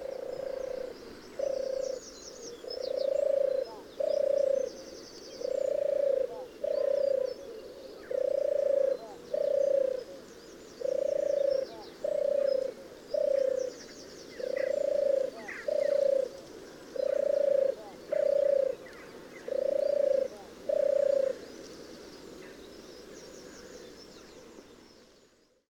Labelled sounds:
European Turtle Dove (Streptopelia turtur)
- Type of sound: song